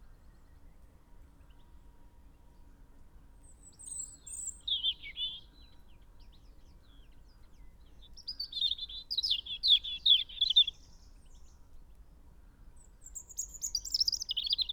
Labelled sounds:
European Robin (Erithacus rubecula)
- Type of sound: song